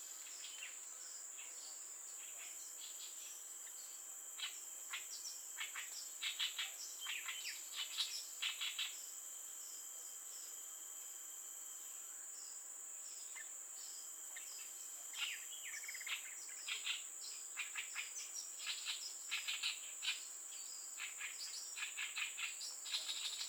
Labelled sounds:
Oriental Reed Warbler (Acrocephalus orientalis)
- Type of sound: song